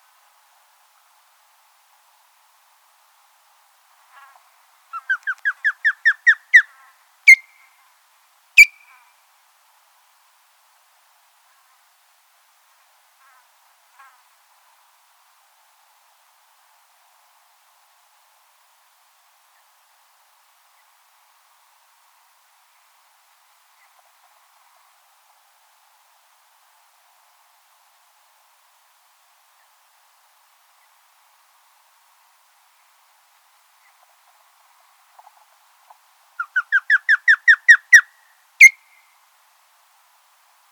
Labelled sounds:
Western Osprey (Pandion haliaetus)